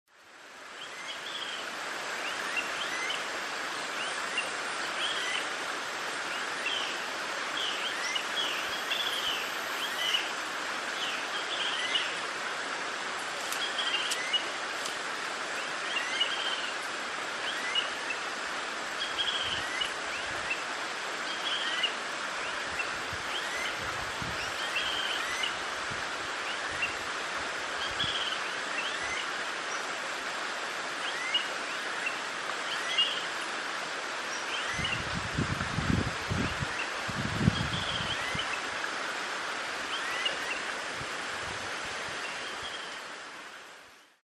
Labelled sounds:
Smooth-billed Ani (Crotophaga ani)
- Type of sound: call, song
- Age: adult
- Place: Bosque Protector Colonso, Tena, Napo, Ecuador
- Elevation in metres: 1100
- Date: 2011-11-13 11:00